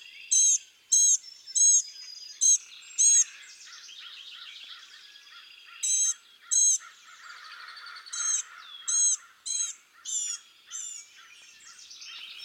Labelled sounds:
Blue-grey Gnatcatcher (Polioptila caerulea)
- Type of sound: call